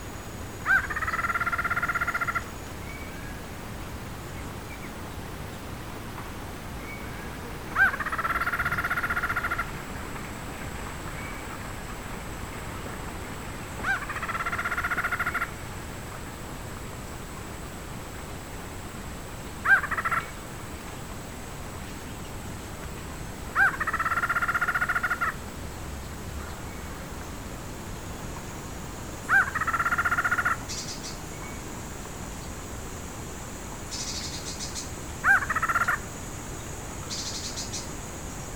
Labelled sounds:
Black-crowned Antshrike (Thamnophilus atrinucha)
- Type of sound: alarm call